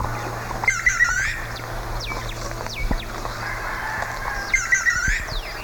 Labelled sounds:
Watkins's Antpitta (Grallaria watkinsi)
- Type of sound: song
- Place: Arenillas, El Oro, Ecuador
- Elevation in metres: 420
- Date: 1996-11-21